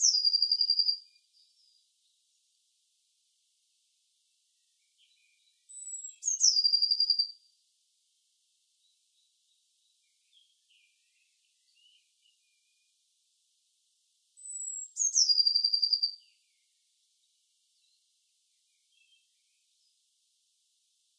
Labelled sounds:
Eurasian Blue Tit (Cyanistes caeruleus)
- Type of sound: song